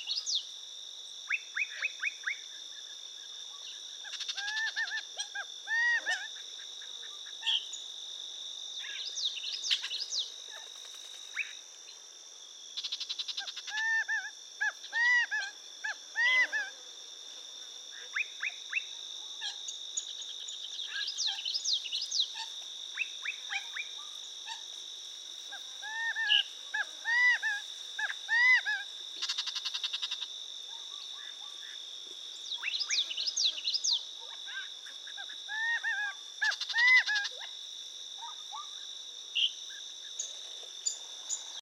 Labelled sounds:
Gambel's Quail (Callipepla gambelii)